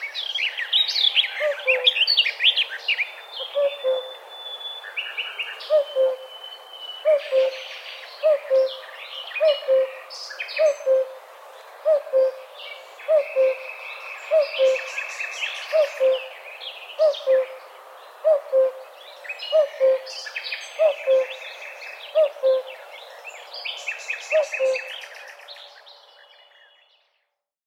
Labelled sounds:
Common Cuckoo (Cuculus canorus)
- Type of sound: song